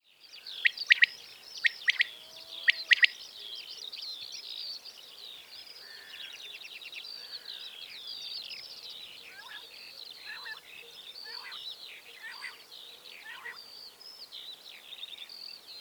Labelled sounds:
Common Quail (Coturnix coturnix)
- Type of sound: call, song
- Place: Trizac, Cantal, Auvergne-Rhône-Alpes, France
- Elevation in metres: 1200
- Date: 2017-07-11 08:55
- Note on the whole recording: Same bird as XC397048, XC397049, XC397050 and XC397051. High-pass filtered (1000Hz, 6dB)